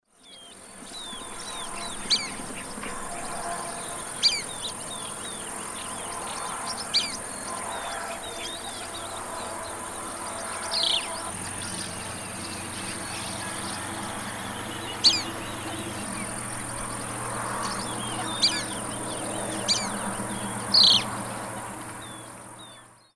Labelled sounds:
Black-bellied Whistling Duck (Dendrocygna autumnalis)
- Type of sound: calls
- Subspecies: autumnalis
- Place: Guayas: Laguna El Canclón, Ecuador
- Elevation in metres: 10
- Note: Moore et al. 2013: Bird Sounds of Ecuador DVD Perched birds. Edited